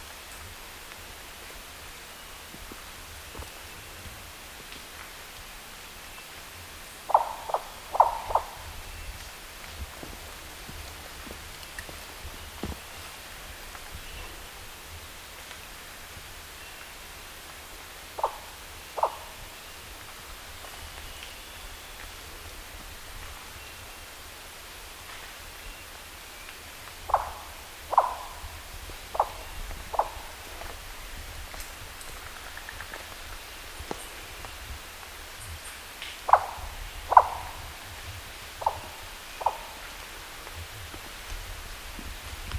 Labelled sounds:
Cinnabar Boobook (Ninox ios)
- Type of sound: call